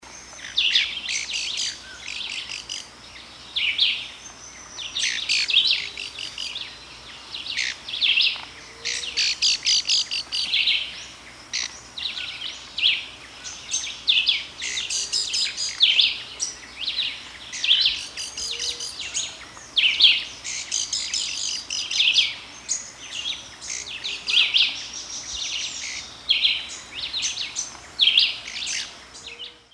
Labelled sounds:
Reiser's Tyrannulet (Phyllomyias reiseri)
- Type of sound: song
- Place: Cavernas do Peruaçu National Park, Brazil
- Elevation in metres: 750
- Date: 1999-12-21 09:33